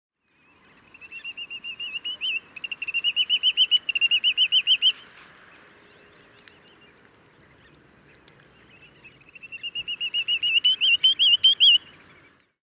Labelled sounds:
Grey-tailed Tattler (Tringa brevipes)
- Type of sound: call
- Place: Omaha beach, Ishigaki-jima, Japan
- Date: 2015-05-25 14:30